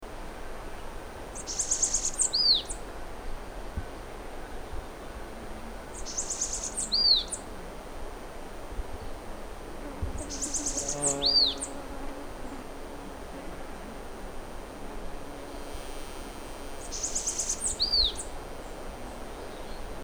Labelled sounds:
Bananaquit (Coereba flaveola)
- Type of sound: song
- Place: Sistemas de Trilhas do PPBio, Parque Nacional do Viruá, Caracaraí, Roraima, Brazil
- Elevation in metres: 80
- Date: 2014-03-09 09:00